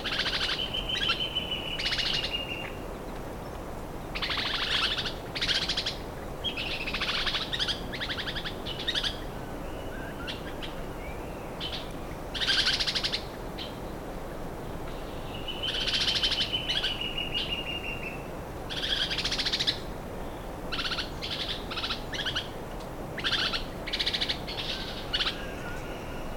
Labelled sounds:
Western Fire-eye (Pyriglena maura)